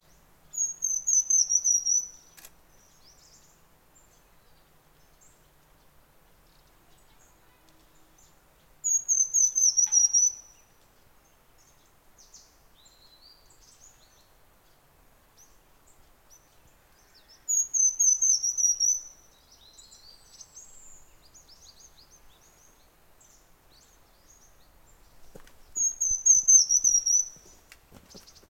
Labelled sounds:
Nepal Cupwing (Pnoepyga immaculata)
- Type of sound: call
- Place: Garjiya, Nainital, Uttarakhand, India
- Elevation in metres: 460
- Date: 2016-12-31 07:35
- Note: Winter visitor to the area. Have been sighting it in winters from past 3 years at the same patch of about 200 mtrs